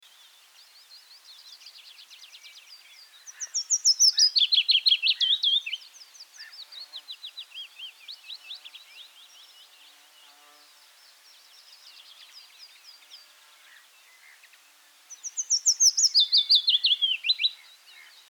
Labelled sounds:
Willow Warbler (Phylloscopus trochilus)
- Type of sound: song
- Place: Dwingelderveld, Drenthe, Netherlands
- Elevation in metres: 5
- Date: 2009-04-11